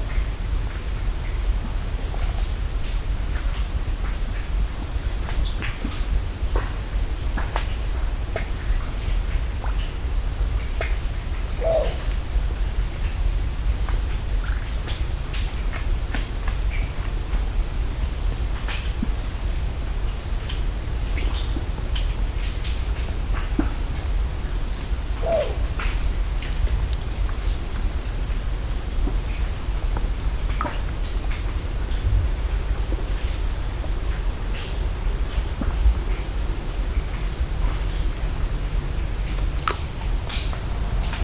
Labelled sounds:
Black Bittern (Ixobrychus flavicollis)